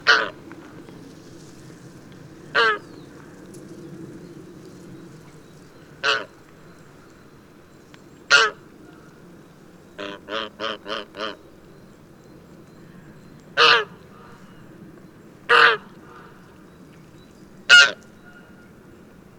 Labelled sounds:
Greylag Goose (Anser anser)
- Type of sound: call
- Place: Plan d'eau de Saint Clement (near Le Mayet-de-Montagne), Allier, Auvergne-Rhône-Alpes, France
- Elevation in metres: 480
- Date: 2022-02-15 10:00